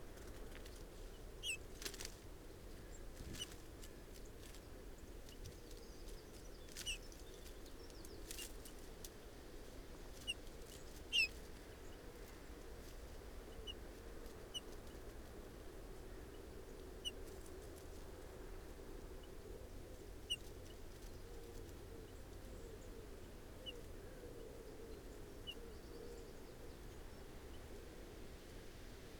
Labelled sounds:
Eurasian Bullfinch (Pyrrhula pyrrhula)
- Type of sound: call
- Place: Ryedale District (near West Lutton), North Yorkshire, England, United Kingdom
- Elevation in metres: 100
- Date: 2015-08-09 07:22